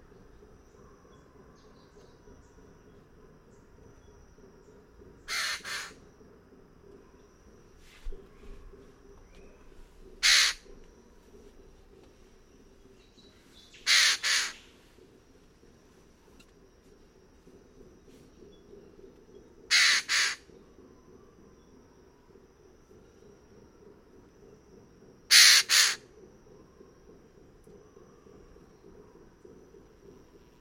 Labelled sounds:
Magnificent Bird-of-paradise (Diphyllodes magnificus)
- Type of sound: call